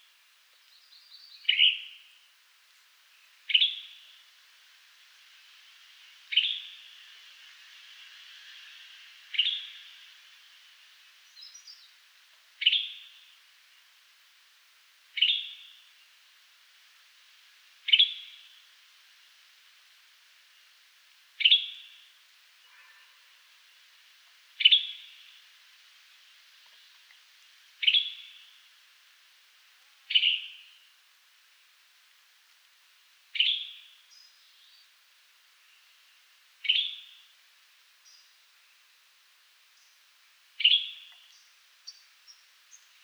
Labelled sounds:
Western Tanager (Piranga ludoviciana)